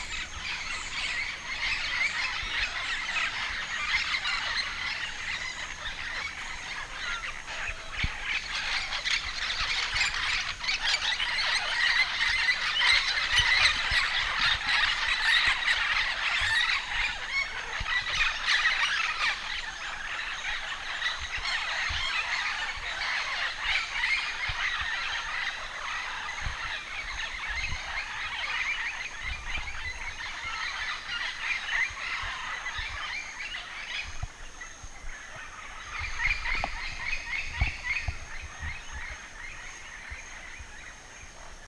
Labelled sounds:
Orange-winged Amazon (Amazona amazonica)
- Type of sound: flight call